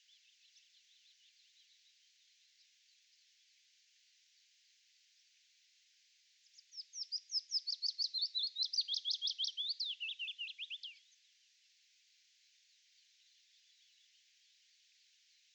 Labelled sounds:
Willow Warbler (Phylloscopus trochilus)
- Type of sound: song